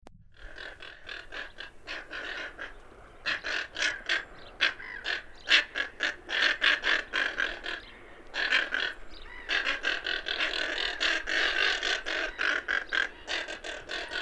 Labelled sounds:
Crested Caracara (Caracara plancus)
- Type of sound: call
- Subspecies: plancus
- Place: Estancia San Gregorio, XII Region, Chile
- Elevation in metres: 10
- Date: 2011-10-26 17:00